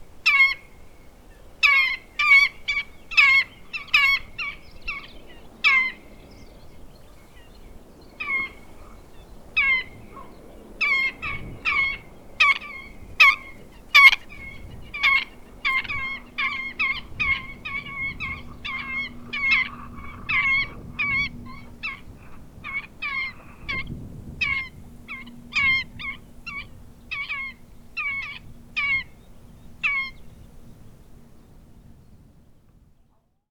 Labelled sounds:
Black-winged Stilt (Himantopus himantopus)
- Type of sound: alarm call